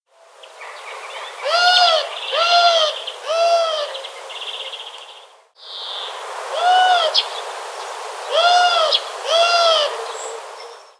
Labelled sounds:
Eurasian Collared Dove (Streptopelia decaocto)
- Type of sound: call
- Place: Heide-Ruesdorf, Dithmarschen, Schleswig-Holstein, Germany
- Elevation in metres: 7
- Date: 2012-02-26
- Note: in my garden